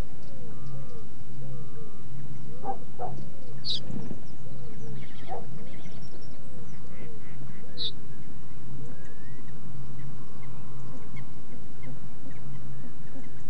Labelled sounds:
Common Reed Bunting (Emberiza schoeniclus)